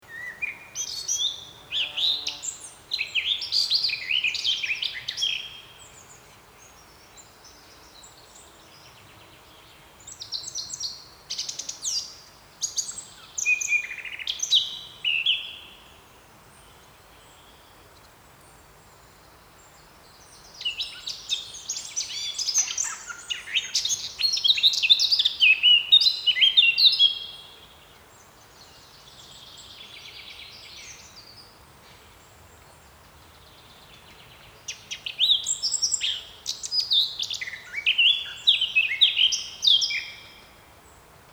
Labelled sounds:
Eurasian Blackcap (Sylvia atricapilla)
- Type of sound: song
- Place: Naturpark Stromberg-Heuchelberg, Baden-Württemberg, Germany
- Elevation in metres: 400
- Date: 2015-06-29